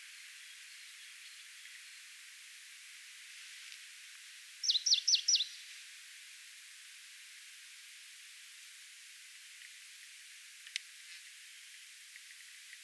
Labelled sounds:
Dusky Warbler (Phylloscopus fuscatus)
- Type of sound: song